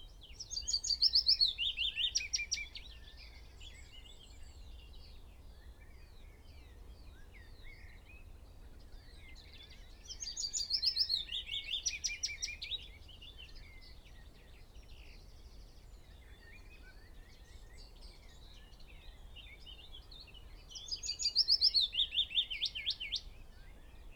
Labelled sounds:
Willow Warbler (Phylloscopus trochilus)
- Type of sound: song